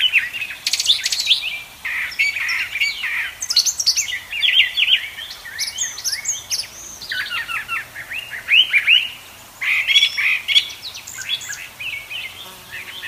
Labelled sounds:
Brown Thrasher (Toxostoma rufum)
- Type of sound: song